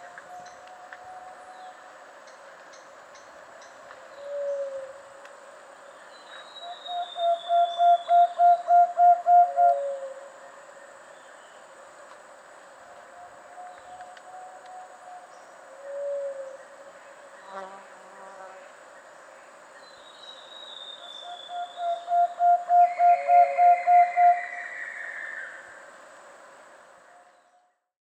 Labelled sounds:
Thrush-like Antpitta (Myrmothera campanisona)
- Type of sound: song